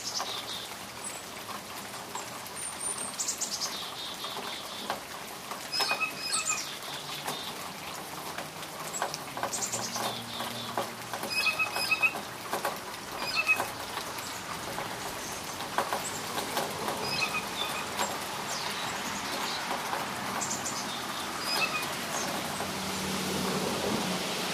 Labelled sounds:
Blue Jay (Cyanocitta cristata)
- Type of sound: call
- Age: adult
- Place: Jamestown, Chautauqua County, New York, United States
- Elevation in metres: 460
- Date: 2021-06-19 15:00
- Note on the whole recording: Recording made during soft rain. No noise reduction, normalizing or filtering used